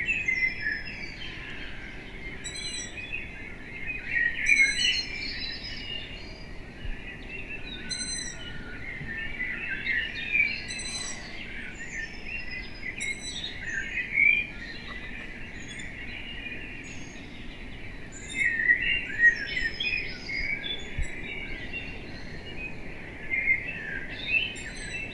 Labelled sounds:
Long-eared Owl (Asio otus)